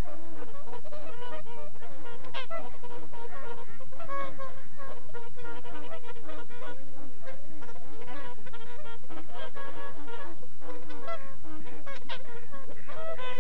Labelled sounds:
Whooper Swan (Cygnus cygnus)
- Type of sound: nocturnal flight call